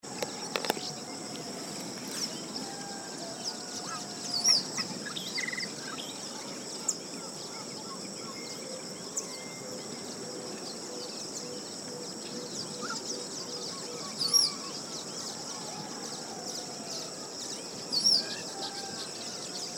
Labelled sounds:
Lesser Swamp Warbler (Acrocephalus gracilirostris)
- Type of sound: song
- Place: Mphoza, Nkhata Bay, Northern Region, Malawi
- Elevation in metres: 480
- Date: 2019-10-08 06:30